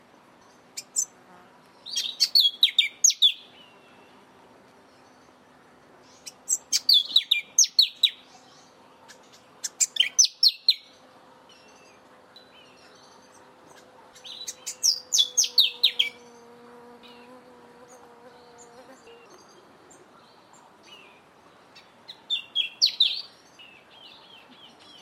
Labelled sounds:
Grey Sunbird (Cyanomitra veroxii)
- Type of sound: song
- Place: Port Alfred, Western District, Eastern Cape, South Africa
- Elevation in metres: 90
- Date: 2019-04-13 10:30